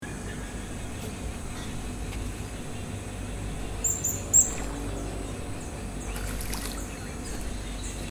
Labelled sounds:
Malachite Kingfisher (Corythornis cristatus)
- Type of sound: call
- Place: Mangrove adyacent to the hotel, Hotel Gites de Kribi, Cameroon
- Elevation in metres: 30
- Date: 2019-03-21 14:30
- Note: I think that the kingfisher involved in this vocalization is this species. I made also another recording for this species and I saw the male doing the call